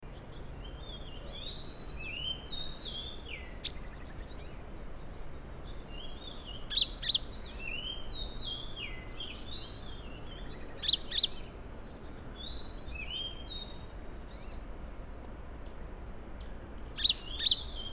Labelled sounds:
Brown-throated Sunbird (Anthreptes malacensis)
- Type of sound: call
- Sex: male
- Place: Malaysia Port Dickson, Howes, Malaysia
- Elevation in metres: 50
- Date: 2012-09-10 07:00